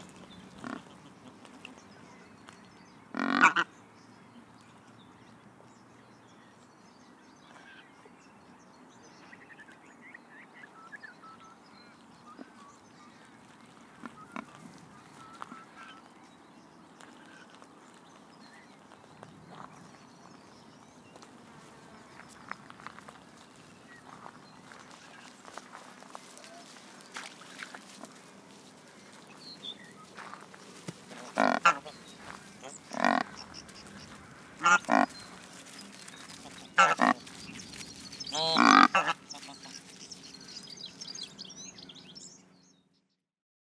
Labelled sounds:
Cape Barren Goose (Cereopsis novaehollandiae)
- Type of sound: call